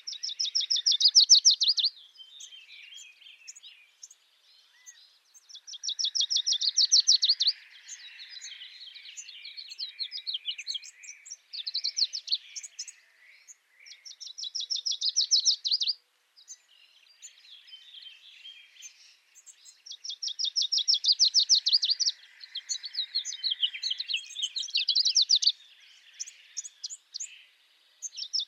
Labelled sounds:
Lucy's Warbler (Leiothlypis luciae)